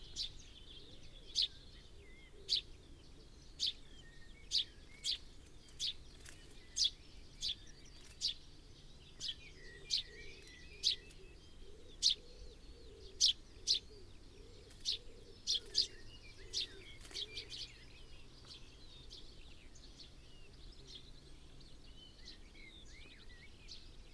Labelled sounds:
Eurasian Tree Sparrow (Passer montanus)
- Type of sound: call
- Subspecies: montanus
- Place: Ryedale District (near West Lutton), North Yorkshire, England, United Kingdom
- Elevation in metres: 100
- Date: 2021-06-21 06:52